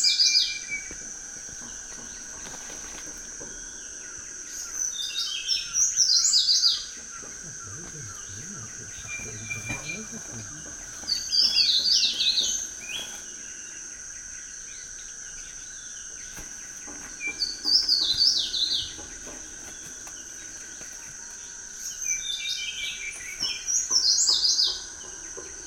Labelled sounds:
Limestone Leaf Warbler (Phylloscopus calciatilis)
- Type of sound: song